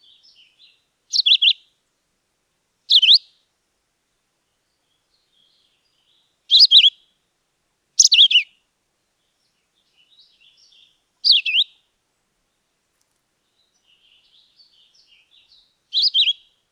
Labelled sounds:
Philadelphia Vireo (Vireo philadelphicus)
- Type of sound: song